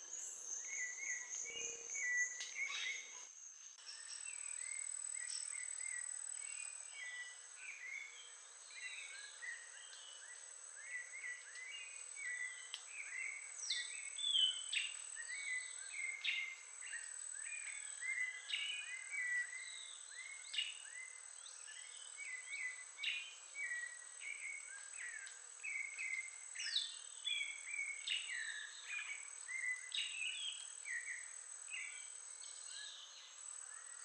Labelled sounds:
Hauxwell's Thrush (Turdus hauxwelli)